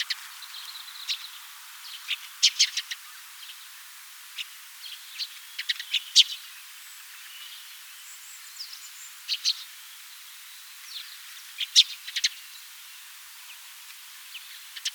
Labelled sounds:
Eurasian Tree Sparrow (Passer montanus)